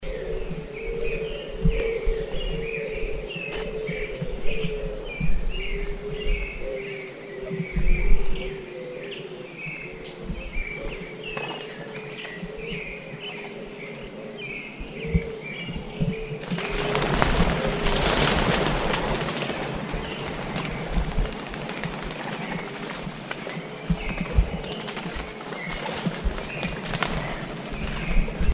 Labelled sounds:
Eared Dove (Zenaida auriculata)
- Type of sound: song
- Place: Garça, São Paulo, Brazil
- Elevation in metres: 650
- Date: 2010-10-31 04:00
- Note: hundred of individuals